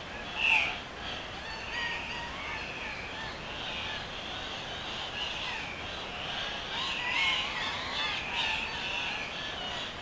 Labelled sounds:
Andean Cock-of-the-rock (Rupicola peruvianus)
- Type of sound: call